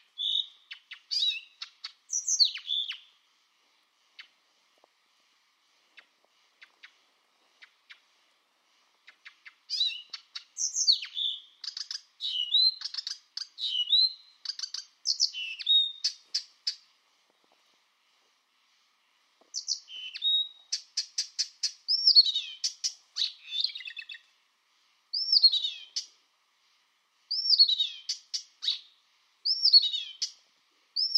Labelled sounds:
Blyth's Reed Warbler (Acrocephalus dumetorum)
- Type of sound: song